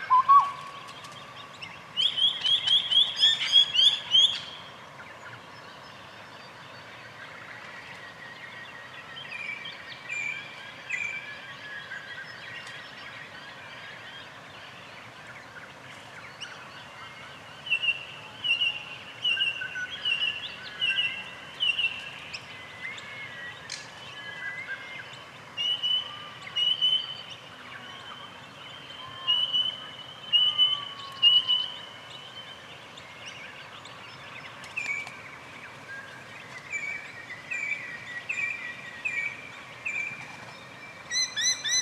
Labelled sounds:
Noisy Miner (Manorina melanocephala)
- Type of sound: dawn song